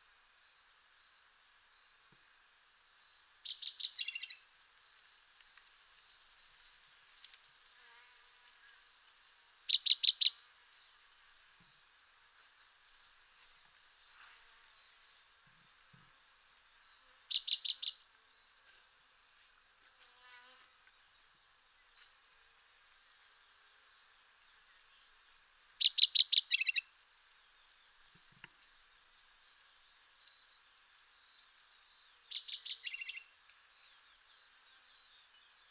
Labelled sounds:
Oaxaca Sparrow (Aimophila notosticta)
- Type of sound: song